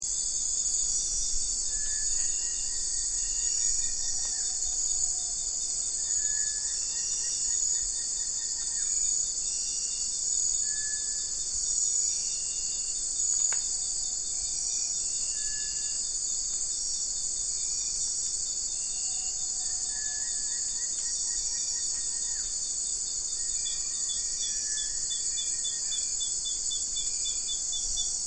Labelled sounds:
Cinereous Tinamou (Crypturellus cinereus)
- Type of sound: song
- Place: Manu Learning Center, Madre de Dios, Peru
- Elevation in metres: 500
- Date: 2011-06-05 17:28
- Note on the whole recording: somewhat distant bird, but signal improves into recording